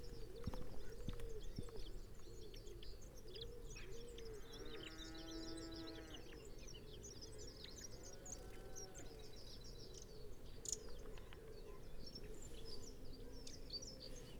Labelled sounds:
Dunnock (Prunella modularis)
- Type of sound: song, subsong
- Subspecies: occidentalis
- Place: Ryedale District (near West Lutton), North Yorkshire, England, United Kingdom
- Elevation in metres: 90
- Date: 2022-03-26 06:55